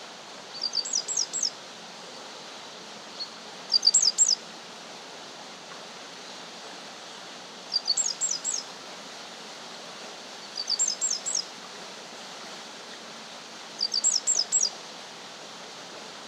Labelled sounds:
Great Tit (Parus major)
- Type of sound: song